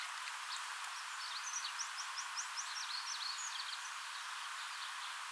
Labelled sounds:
Olive-backed Pipit (Anthus hodgsoni)
- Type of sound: song
- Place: Baikal Ringing Station, Tankhoy, Irkutsk, Russian Federation
- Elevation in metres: 440
- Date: 2018-05-20 08:21